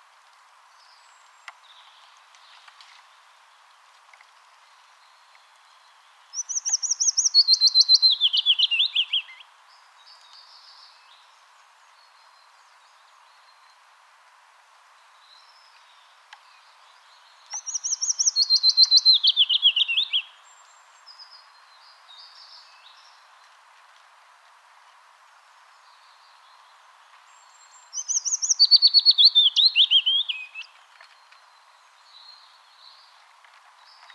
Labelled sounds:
Willow Warbler (Phylloscopus trochilus)
- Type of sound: song